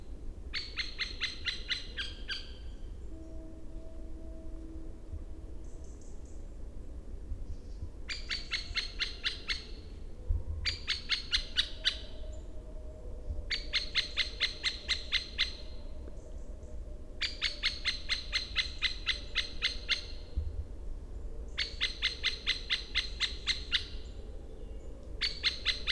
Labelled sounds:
Middle Spotted Woodpecker (Dendrocoptes medius)
- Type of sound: call
- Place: Arrondissement de Fougères-Vitré (near Châteaubourg), Ille-et-Vilaine, Brittany, France
- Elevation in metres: 130
- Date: 2023-01-22 11:30